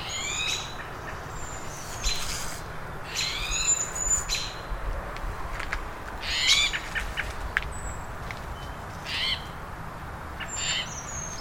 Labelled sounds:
Spotted Towhee (Pipilo maculatus)
- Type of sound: adult male Recorded on a Marantz PMD661 recorder using a Sennheiser ME66 microphone. playback-used:no